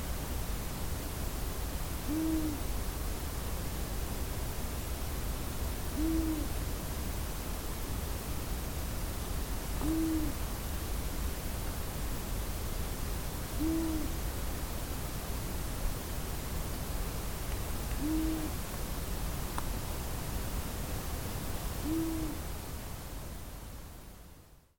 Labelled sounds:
Long-eared Owl (Asio otus)
- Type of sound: song